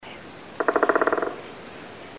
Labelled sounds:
Crimson-crested Woodpecker (Campephilus melanoleucos)
- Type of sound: drumming
- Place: Altos del Torreón, Altos de Cerro Azul, Panama
- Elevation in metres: 800
- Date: 2013-05-11 15:00